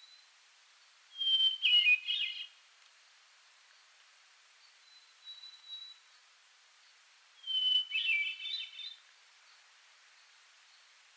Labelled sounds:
Hermit Thrush (Catharus guttatus)
- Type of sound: song